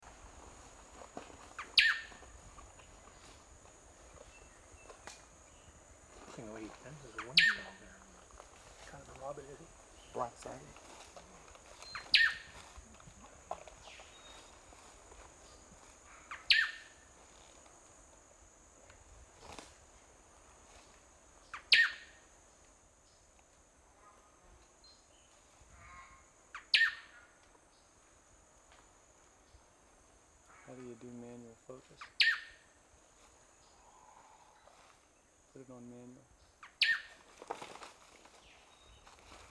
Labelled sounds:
Black-sided Robin (Poecilodryas hypoleuca)
- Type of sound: call
- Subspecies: hypoleuca
- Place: Vanapa River area, Central Province, Papua New Guinea
- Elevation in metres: 30
- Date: 1996-08-02
- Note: Reference: NG1: 19:46-20:10